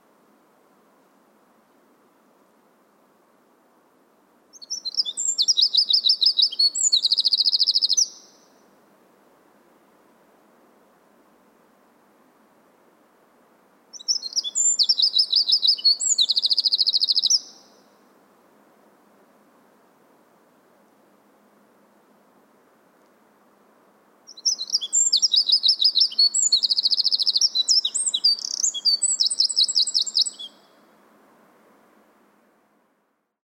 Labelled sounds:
Eurasian Wren (Troglodytes troglodytes)
- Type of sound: song